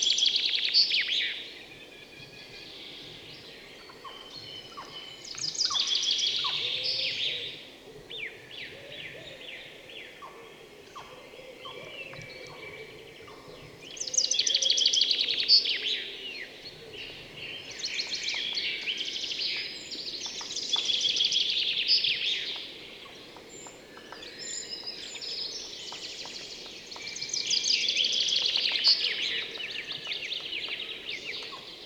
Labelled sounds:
Eurasian Three-toed Woodpecker (Picoides tridactylus)
- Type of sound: drumming